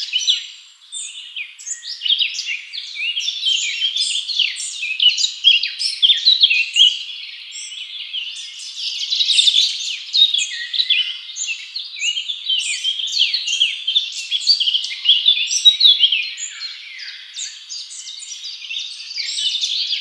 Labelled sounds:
Spotted Flycatcher (Muscicapa striata)
- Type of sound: song